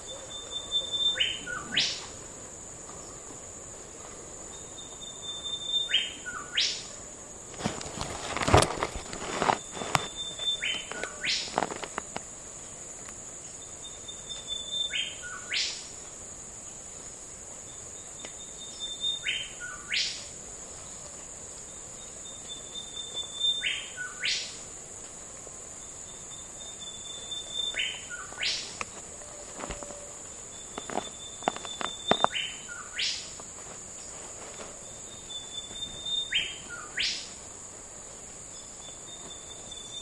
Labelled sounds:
Melanesian Whistler (Pachycephala chlorura)